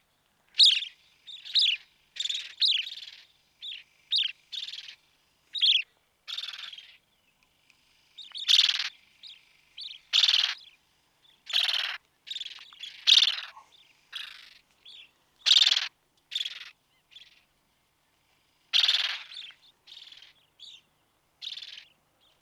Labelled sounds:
Aleutian Tern (Onychoprion aleuticus)
- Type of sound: call